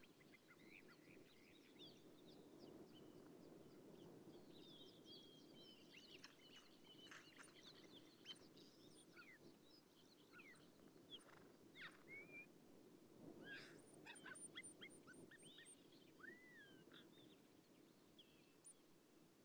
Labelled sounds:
Isabelline Wheatear (Oenanthe isabellina)